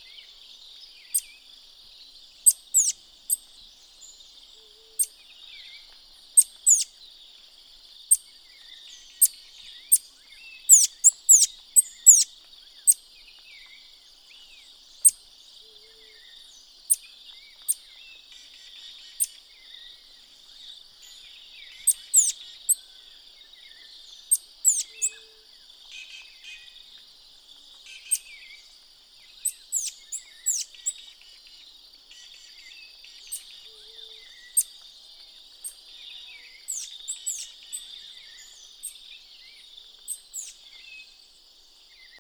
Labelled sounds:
Buff-bellied Tanager (Thlypopsis inornata)
- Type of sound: dawn song